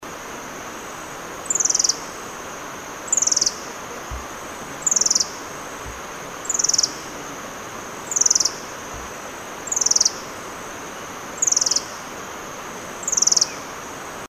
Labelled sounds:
Mountain Peltops (Peltops montanus)
- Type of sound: call
- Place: Dablin Creek, Tabubil, Western Province, Papua New Guinea
- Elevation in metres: 1000
- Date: 2009-07-12 10:00